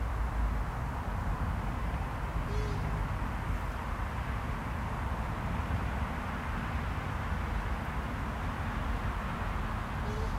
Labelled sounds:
Long-eared Owl (Asio otus)
- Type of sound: song